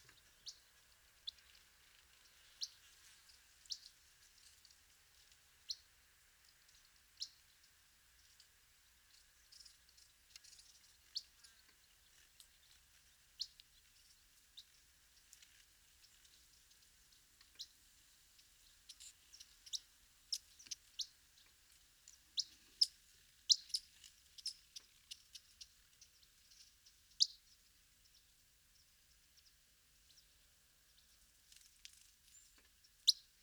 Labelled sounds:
Least Flycatcher (Empidonax minimus)
- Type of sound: call
- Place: Laguna de Texcoco, Texcoco Municipality, Estado de México, Mexico
- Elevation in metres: 2200
- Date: 2022-08-17 11:17